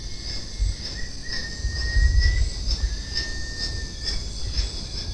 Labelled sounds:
Western Striolated Puffbird (Nystalus obamai)
- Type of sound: song
- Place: Pantiacolla Lodge, Madre de Dios, Peru
- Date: 2001-10-08
- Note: single song. Habitat: Evergreen lowland forest, Terra firme forest. Ref: PC13A317